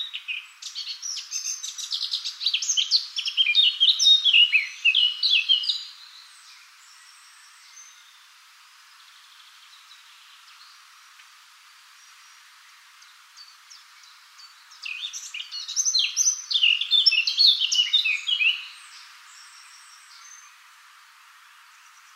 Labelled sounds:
Eurasian Blackcap (Sylvia atricapilla)
- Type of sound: song